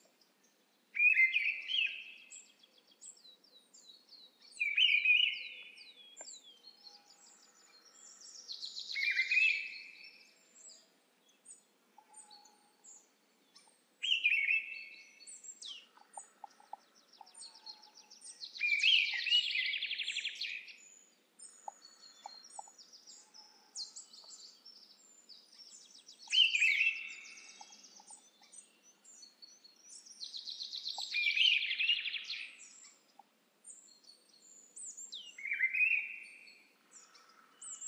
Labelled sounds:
Mistle Thrush (Turdus viscivorus)
- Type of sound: song
- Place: Oder-Spree (near Tauche), Brandenburg, Germany
- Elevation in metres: 60
- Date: 2020-05-09 05:24